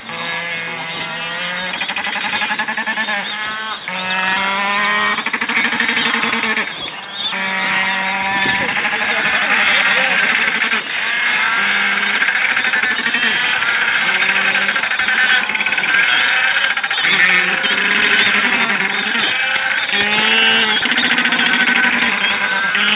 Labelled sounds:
Macaroni Penguin (Eudyptes chrysolophus)
- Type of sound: begging call, song
- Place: Les Moines, Possession Island, Crozet, France
- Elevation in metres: 150
- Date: 2005-01-20 12:00
- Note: Sound atmosphere in a huge colony. You can hear calls of adults and begging call of juveniles